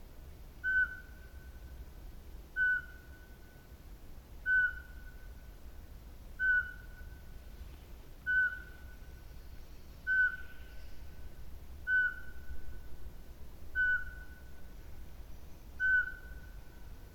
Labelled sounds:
Eurasian Pygmy Owl (Glaucidium passerinum)
- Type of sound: song